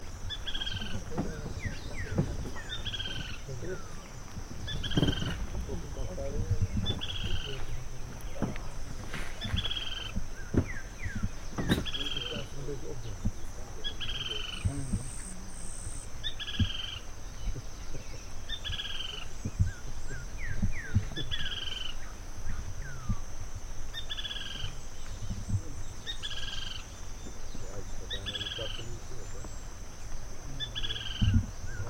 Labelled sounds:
Dark-breasted Spinetail (Synallaxis albigularis)
- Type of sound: song
- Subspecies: albigularis
- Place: NR Maycu, just N of Miazi, Zurmi, Nangaritza, Zamora Chinchipe, Ecuador
- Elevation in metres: 900
- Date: 2020-02-01 09:44